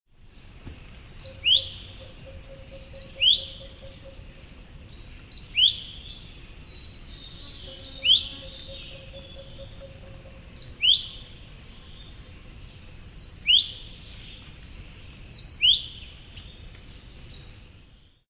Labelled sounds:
Lesser Green Leafbird (Chloropsis cyanopogon)
- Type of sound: call
- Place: Sungai Mahkam, Berau District, East Kalimantan, Indonesia
- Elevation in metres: 100
- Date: 2007-05-25 8:00